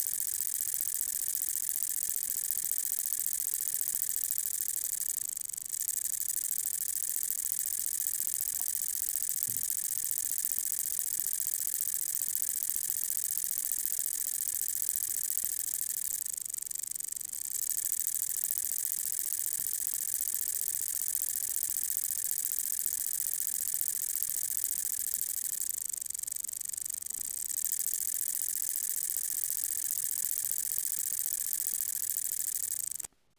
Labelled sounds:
Long-winged Conehead (Conocephalus fuscus)